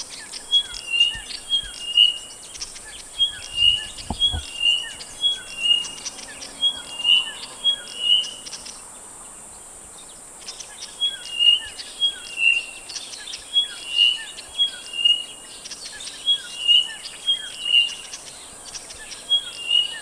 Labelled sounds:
Black-lored Cisticola (Cisticola nigriloris)
- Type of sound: birds